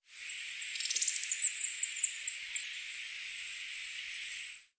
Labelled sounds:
Speckled Hummingbird (Adelomyia melanogenys)
- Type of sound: call
- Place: Villa Rica-Oxapampa road, Pasco, Peru
- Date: 2008-08-03 07:30
- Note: ID certainty 100%. (Archiv. tape 536 side A track 114 seq. A)